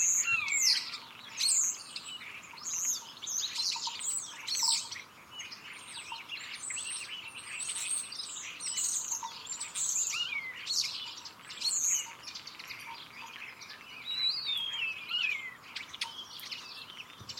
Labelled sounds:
Common Starling (Sturnus vulgaris)